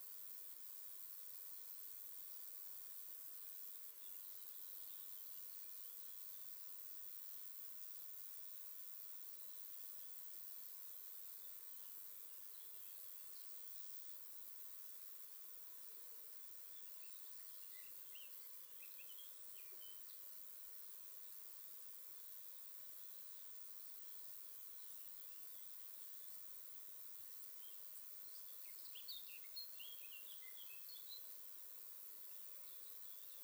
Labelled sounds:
Eurasian Blackcap (Sylvia atricapilla)
- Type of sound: song